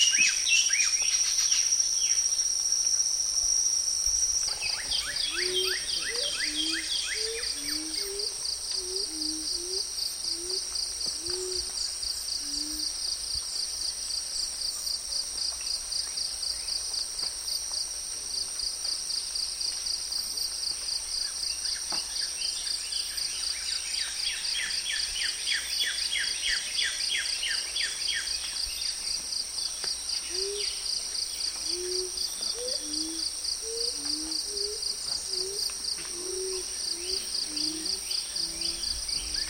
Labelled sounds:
Brown Tit-Babbler (Macronus striaticeps)
- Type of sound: call